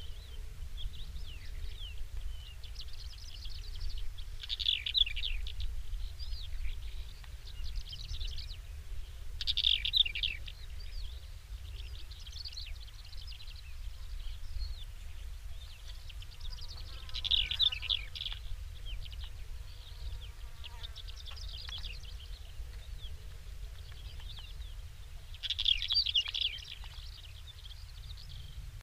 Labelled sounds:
Western Black-eared Wheatear (Oenanthe hispanica)
- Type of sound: song